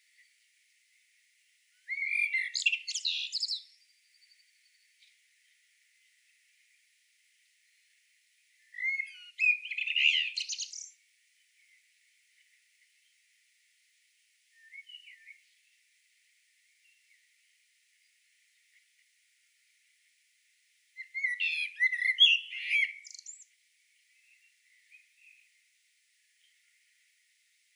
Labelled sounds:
Common Blackbird (Turdus merula)
- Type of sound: song